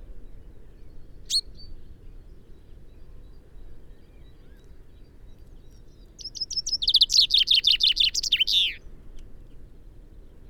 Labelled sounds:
Common Chaffinch (Fringilla coelebs)